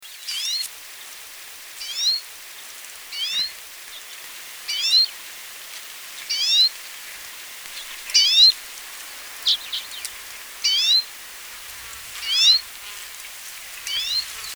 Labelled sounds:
Arctic Redpoll (Acanthis hornemanni)
- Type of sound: call
- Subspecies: exilipes
- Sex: male
- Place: Nome-Kougarok Road, Nome, Alaska, United States
- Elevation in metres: 100
- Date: 2015-06-01 15:09